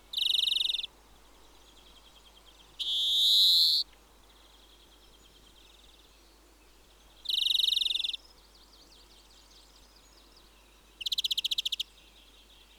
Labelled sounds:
European Greenfinch (Chloris chloris)
- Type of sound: song